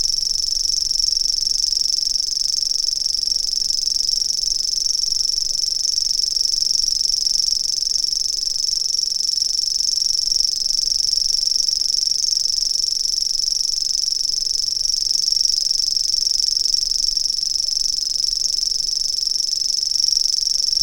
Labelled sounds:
Common Grasshopper Warbler (Locustella naevia)
- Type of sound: song
- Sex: male
- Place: Dervaig, Argyll and Bute, Scotland, United Kingdom
- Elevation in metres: 0
- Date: 2011-05-01 22:23